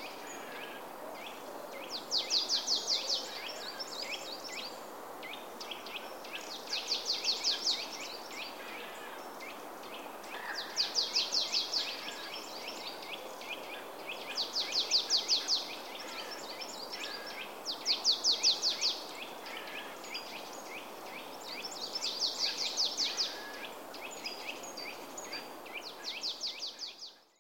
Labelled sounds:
Marsh Tit (Poecile palustris)
- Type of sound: call